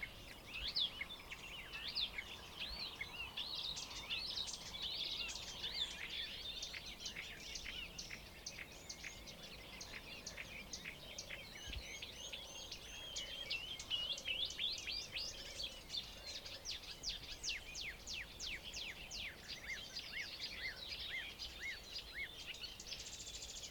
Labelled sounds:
Marsh Warbler (Acrocephalus palustris)
- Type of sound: song